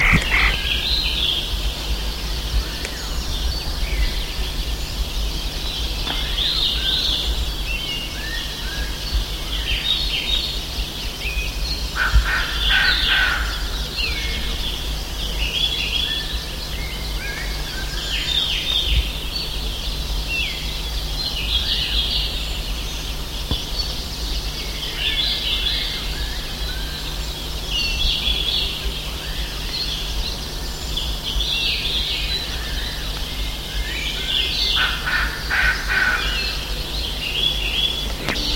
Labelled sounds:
Koklass Pheasant (Pucrasia macrolopha)
- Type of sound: song
- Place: Wolong, at Wo Yu Ping, China
- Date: 1999-06-05
- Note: Previously published on AVoCet as AV5567. Certainty: 100%. ID determined by: not seen [Ed.: very good match to XC 21205]. GPS: xeno-canto